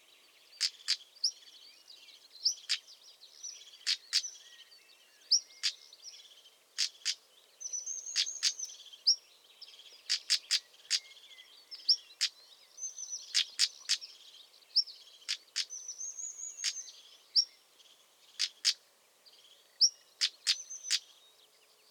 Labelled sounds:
European Stonechat (Saxicola rubicola)
- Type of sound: call